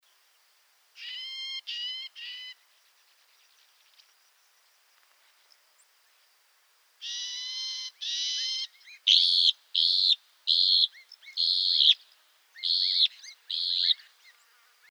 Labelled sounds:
Loggerhead Shrike (Lanius ludovicianus)
- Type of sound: call
- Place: San Simon Cienega, Cochise County, Arizona, United States
- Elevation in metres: 1100
- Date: 2014-08-30 08:25